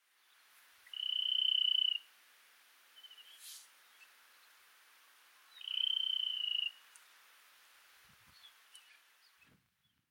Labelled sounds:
Brubru (Nilaus afer)
- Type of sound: song
- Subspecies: afer
- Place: Gandiol, Saint-Louis, Senegal
- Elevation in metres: 0
- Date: 2016-03-31 08:00